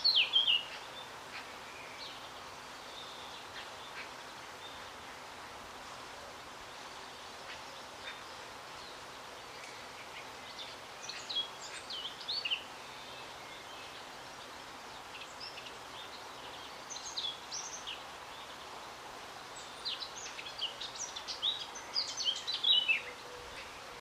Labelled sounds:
Eurasian Blackcap (Sylvia atricapilla)
- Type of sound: song